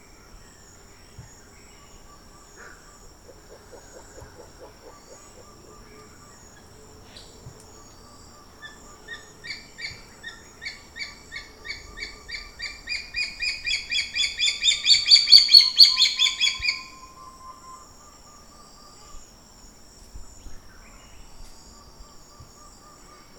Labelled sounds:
African Pied Hornbill (Lophoceros fasciatus)
- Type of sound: call